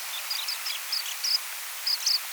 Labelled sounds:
Least Sandpiper (Calidris minutilla)
- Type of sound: call, flight call
- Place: Topolobampo, Ahome, Sinaloa, Mexico
- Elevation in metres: 40
- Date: 2020-03-02 08:30